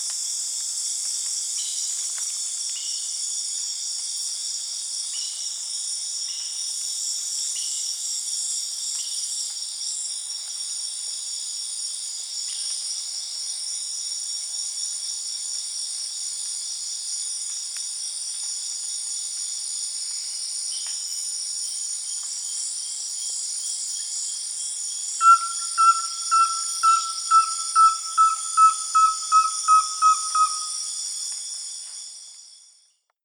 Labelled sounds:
Rusty-belted Tapaculo (Liosceles thoracicus)
- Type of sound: song